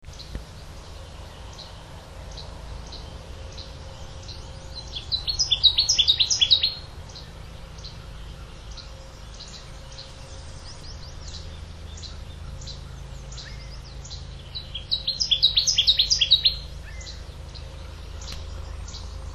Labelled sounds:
Connecticut Warbler (Oporornis agilis)
- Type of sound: Song
- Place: Humboldt Golf Course, Saskatchewan, Canada
- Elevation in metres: 550
- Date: 2010-05-24 06:52